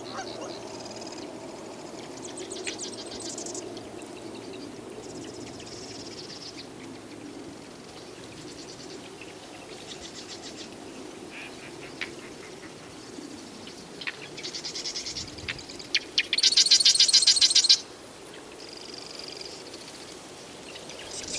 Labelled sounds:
Marsh Wren (Cistothorus palustris)
- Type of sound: song